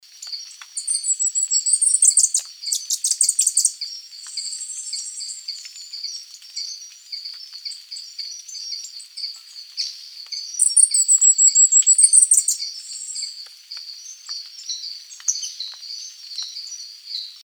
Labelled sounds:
Wedge-tailed Jery (Hartertula flavoviridis)
- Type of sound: song
- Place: Ranomafana National Park, Vohiparara, Madagascar
- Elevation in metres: 950
- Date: 2012-11-12